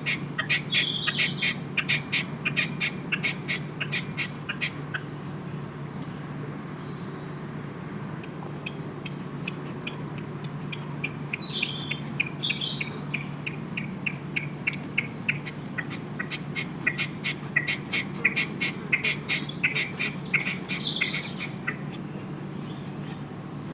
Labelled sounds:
Red-legged Partridge (Alectoris rufa)